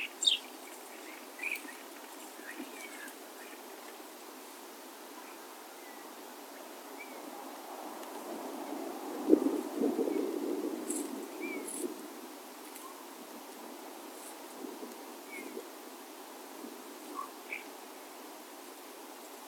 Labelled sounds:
Common Starling (Sturnus vulgaris)